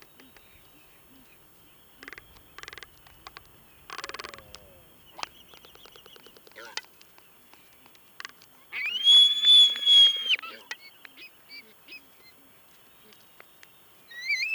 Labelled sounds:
Black-footed Albatross (Phoebastria nigripes)
- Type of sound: call